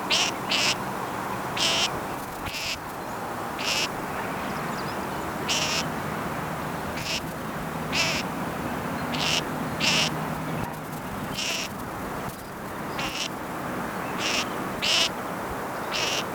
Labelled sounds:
Great Grey Shrike (Lanius excubitor)